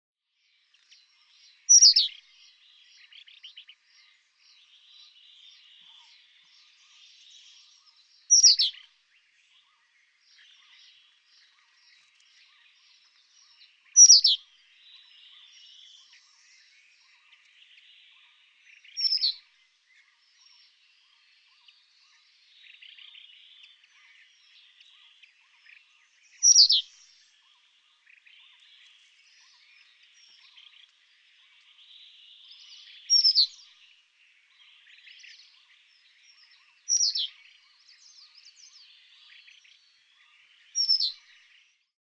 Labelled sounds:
Whiskered Yuhina (Yuhina flavicollis)